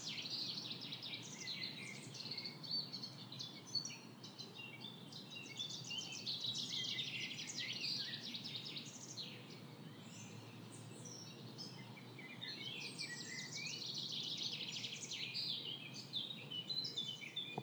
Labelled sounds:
Eurasian Blackcap (Sylvia atricapilla)